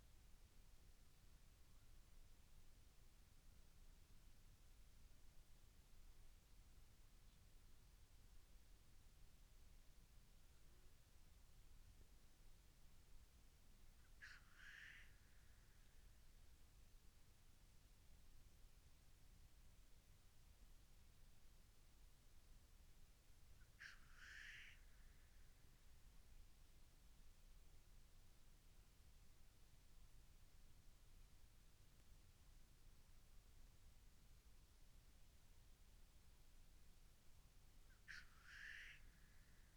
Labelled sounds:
Black Grouse (Lyrurus tetrix)